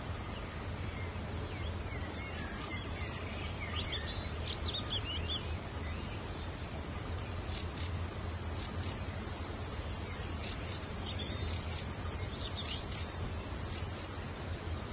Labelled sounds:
Common Grasshopper Warbler (Locustella naevia)
- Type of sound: song